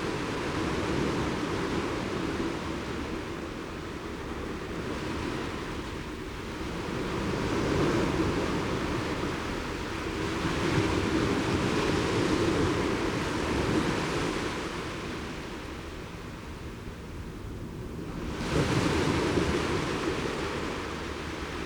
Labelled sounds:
Northern Fulmar (Fulmarus glacialis)
- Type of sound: call